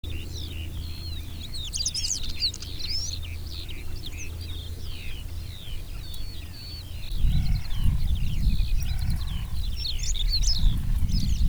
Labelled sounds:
Siberian Stonechat (Saxicola maurus)
- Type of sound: song
- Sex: male
- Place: Abzelilovskiy rayon, Respublika Bashkortostan, Russian Federation
- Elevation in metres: 400
- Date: 2016-05-06 07:00